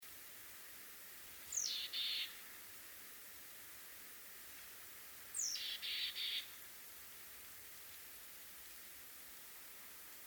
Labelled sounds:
Mexican Chickadee (Poecile sclateri)
- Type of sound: call
- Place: Road 42D, Chiricahua Mountains, Arizona, United States
- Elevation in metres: 2400
- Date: 2013-03-14 12:48